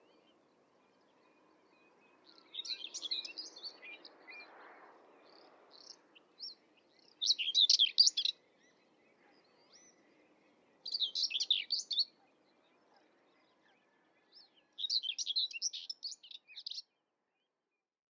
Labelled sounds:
Common Whitethroat (Curruca communis)
- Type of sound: song